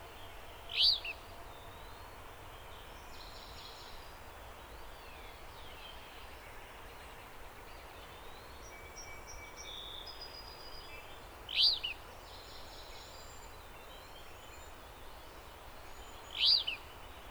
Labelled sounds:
Alder Flycatcher (Empidonax alnorum)
- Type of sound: call